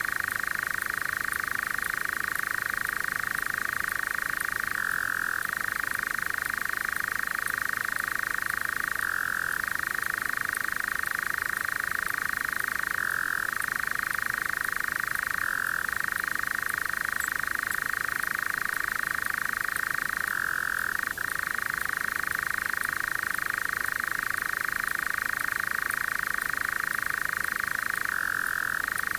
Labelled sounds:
European Nightjar (Caprimulgus europaeus)
- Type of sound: song